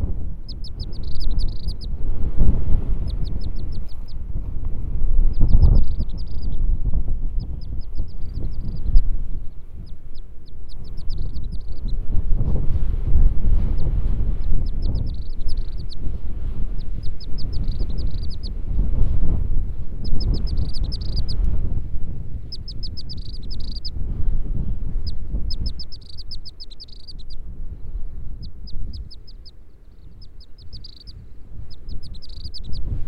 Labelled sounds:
Buff-winged Cinclodes (Cinclodes fuscus)
- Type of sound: song